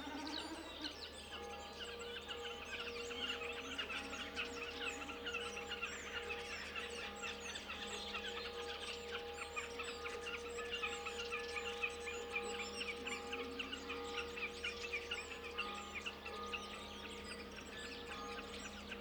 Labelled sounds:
Common Snipe (Gallinago gallinago)
- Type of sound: song